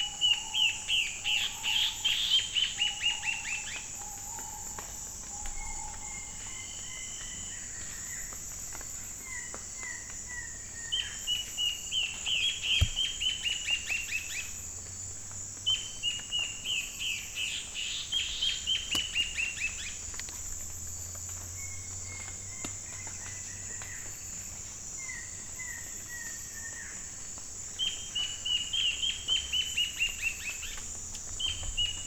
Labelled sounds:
Peruvian Warbling Antbird (Hypocnemis peruviana)
- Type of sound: song